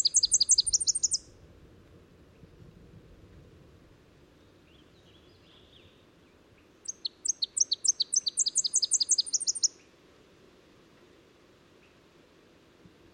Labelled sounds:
Tennessee Warbler (Leiothlypis peregrina)
- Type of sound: song